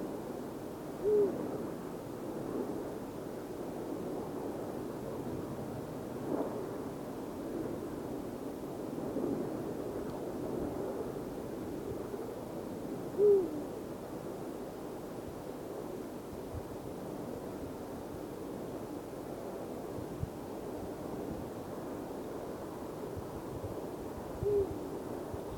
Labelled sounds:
Eurasian Eagle-Owl (Bubo bubo)
- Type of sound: call